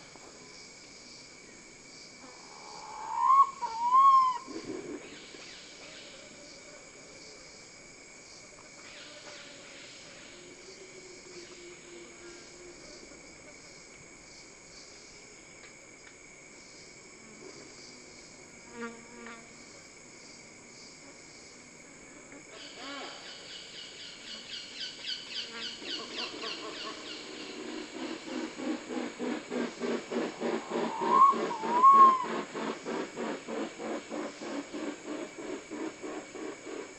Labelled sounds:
North Moluccan Pitta (Erythropitta rufiventris)
- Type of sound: song
- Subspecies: rufiventris
- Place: Lolobata National Park, Binagara Halmahera, Indonesia
- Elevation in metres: 190
- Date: 2015-01-05 17:03
- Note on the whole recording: "Moluccan Pitta"